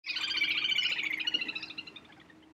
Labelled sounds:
Little Grebe (Tachybaptus ruficollis)
- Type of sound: song
- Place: Locarno, Locarno, Ticino, Switzerland
- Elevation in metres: 200
- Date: 2017-06-03 09:00